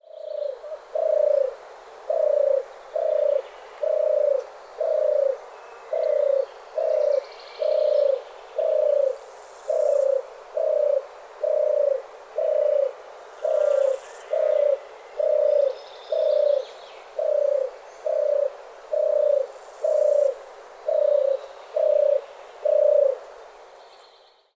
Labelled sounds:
European Turtle Dove (Streptopelia turtur)
- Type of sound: song
- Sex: male
- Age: adult
- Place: La Moraña (near Arévalo), Ávila, Castilla y León, Spain
- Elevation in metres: 800
- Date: 2021-05-23 12:30
- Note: Bird perched on a pinus tree. Habitat: Pinus pinaster forest, near of Adaja river